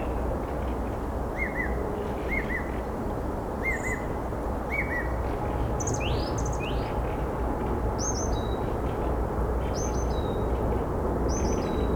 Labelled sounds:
Song Thrush (Turdus philomelos)
- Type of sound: song